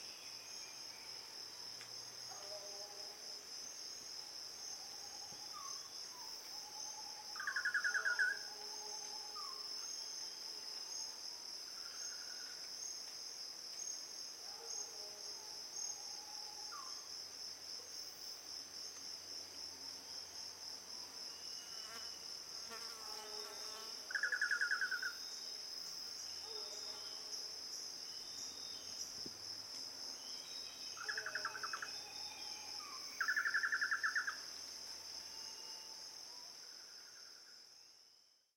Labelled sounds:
Lance-tailed Manakin (Chiroxiphia lanceolata)